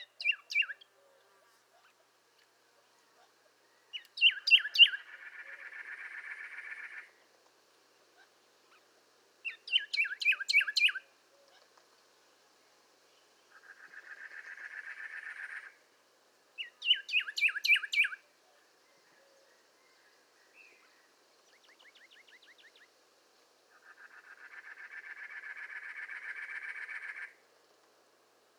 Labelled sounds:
Pyrrhuloxia (Cardinalis sinuatus)
- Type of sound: song